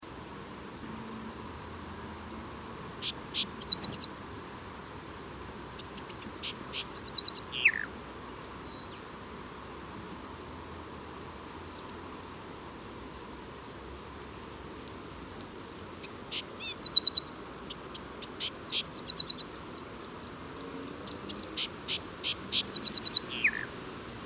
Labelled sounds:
Brown Thornbill (Acanthiza pusilla)
- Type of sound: song
- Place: Kings Meadows, Launceston City Council, Tasmania, Australia
- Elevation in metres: 90
- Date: 2019-10-28 03:30